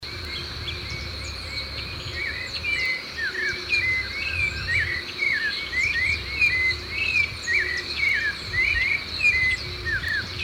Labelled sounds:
Ecuadorian Thrush (Turdus maculirostris)
- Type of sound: song
- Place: Loja: Celica mts: E Alamor: Tierra Colorada, Ecuador
- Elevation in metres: 1650
- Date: 1991-02-10